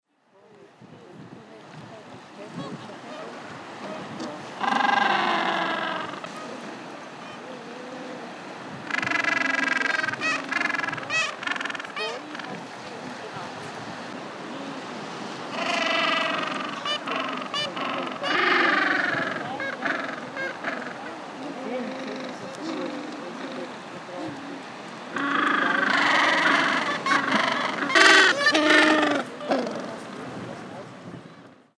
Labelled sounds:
Gentoo Penguin (Pygoscelis papua)
- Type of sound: song
- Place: Isla Elefante, Antarctic Peninsula, Antarctica
- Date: 2000-12-04